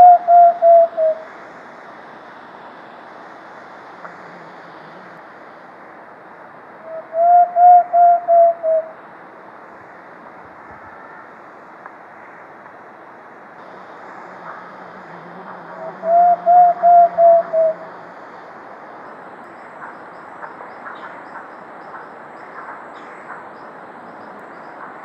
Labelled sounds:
Thrush-like Antpitta (Myrmothera campanisona)